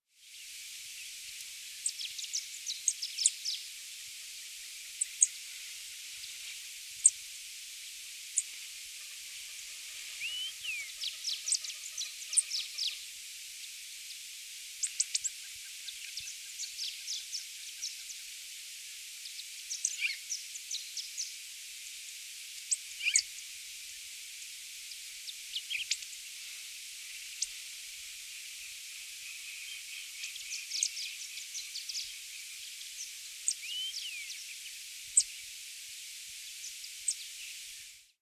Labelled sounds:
Peruvian Sierra Finch (Phrygilus punensis)
- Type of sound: call
- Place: Junin Lake, Junín, Peru
- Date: 2008-08-01 06:15
- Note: ID certainty 80%. (Archiv. tape 535 side A track 15 seq. A)